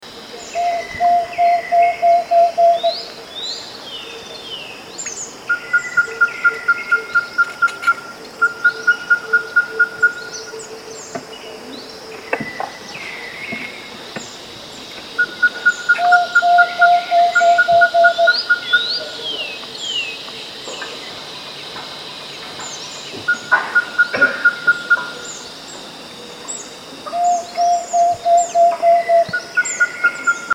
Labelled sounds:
Yellow-spotted Barbet (Buccanodon duchaillui)
- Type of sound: song
- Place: Kakum NP (Akwaaba), Ghana
- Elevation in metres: 120
- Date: 2016-04-07